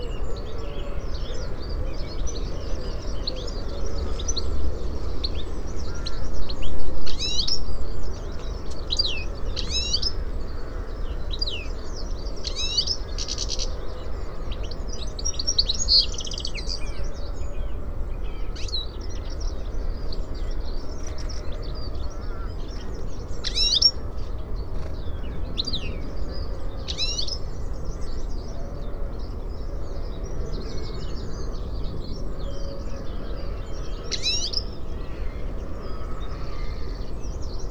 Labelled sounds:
European Goldfinch (Carduelis carduelis)
- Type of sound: song
- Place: Tacumshin Lake (East End), County Wexford, Ireland
- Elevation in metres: 0
- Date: 2023-03-06 08:00